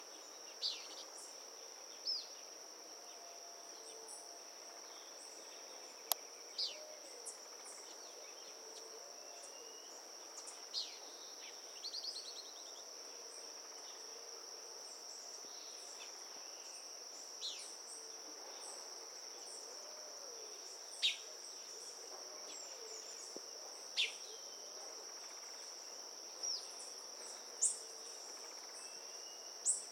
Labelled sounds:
Coopmans's Elaenia (Elaenia brachyptera)
- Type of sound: call
- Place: Pichincha: Mindo 1275 m, Ecuador
- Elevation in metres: 1300
- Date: 2023-10-07 09:00